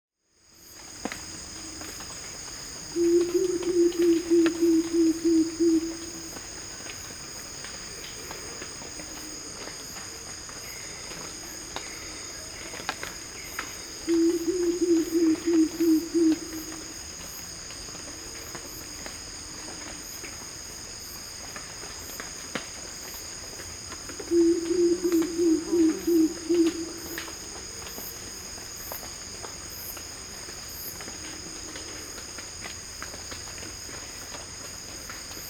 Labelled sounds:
Spectacled Imperial Pigeon (Ducula perspicillata)
- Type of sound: song
- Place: Weda, Central Halmahera, North Maluku, Indonesia
- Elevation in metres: 80
- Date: 2019-09-01 07:00